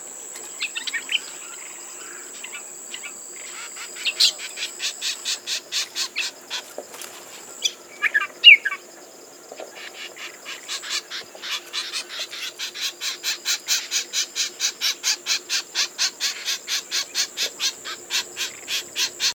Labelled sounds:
Lesser Swamp Warbler (Acrocephalus gracilirostris)